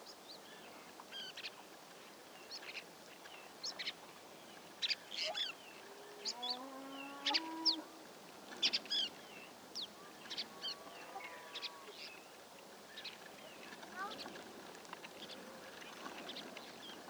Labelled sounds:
Pere David's Snowfinch (Pyrgilauda davidiana)
- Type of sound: flight call
- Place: Ögiy, Ulziit, Arkhangai, Mongolia
- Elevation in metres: 1300
- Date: 2022-09-09 07:00